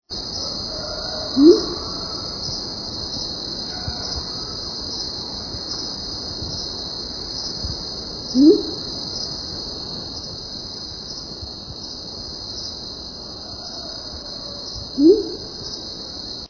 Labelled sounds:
Spectacled Owl (Pulsatrix perspicillata)
- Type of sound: reclamo de amanecer
- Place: Mª Auxiliadora, RN Bosque Mbaracayú, Canindeyú, Paraguay
- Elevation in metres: 220
- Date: 1996-04-24 05:10
- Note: No modificada; borde bosque alto junto a pequeñas chacras de campesinos; amaneciendo, cielo parcialmente cubierto; c.22ºC; a unos 30 m de distancia; a unos 300 m del limite oeste de la Reserva